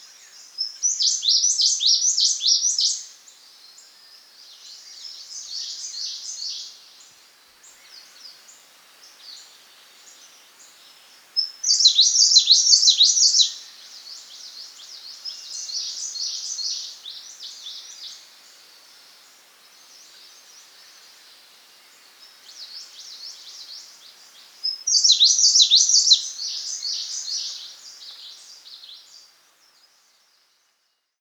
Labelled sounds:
Blyth's Leaf Warbler (Phylloscopus reguloides)
- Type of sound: song